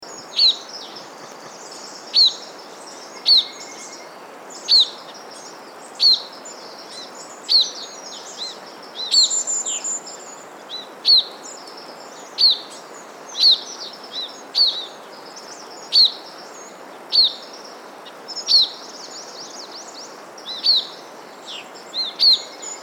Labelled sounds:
White-tailed Nuthatch (Sitta himalayensis)
- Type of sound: call
- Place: Mishmi, above Hunli (3), Arunachal Pradesh, India
- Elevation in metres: 2350
- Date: 2013-04-08 14:46